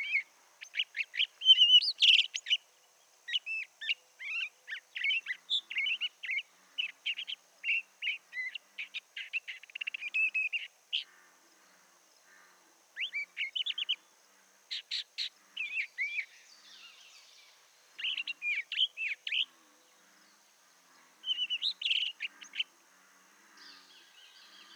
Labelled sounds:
Crissal Thrasher (Toxostoma crissale)